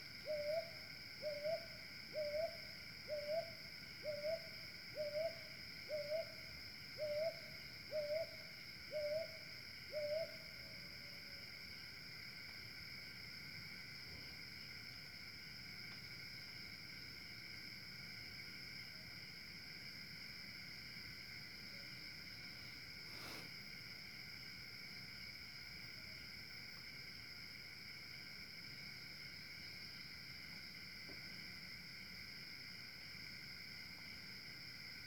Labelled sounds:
Brown Hawk-Owl (Ninox scutulata)
- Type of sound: call